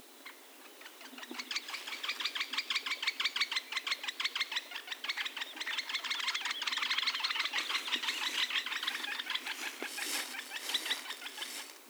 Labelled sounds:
Middle Spotted Woodpecker (Dendrocoptes medius)
- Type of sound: call
- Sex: male
- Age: adult
- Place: Gmina Miłosław (near Leśnictwo Warta), Powiat wrzesiński, wielkopolskie, Poland
- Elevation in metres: 80
- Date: 2010-03-26 09:30